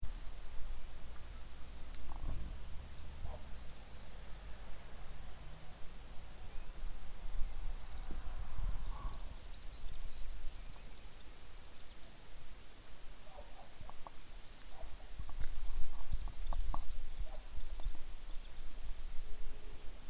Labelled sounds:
European Serin (Serinus serinus)
- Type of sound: song
- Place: Las Villuercas (near Berzocana), Cáceres, Extremadura, Spain
- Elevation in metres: 700
- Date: 2018-03-21 08:30
- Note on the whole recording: Recorded on a Tascam DR-05 using a Polsen SCL-1075 microphone, amplified on GarageBand. Notable background hiss from boost in gain of recording. Individual singing from Cork tree in typical Dehesa environment. Sunny, clear morning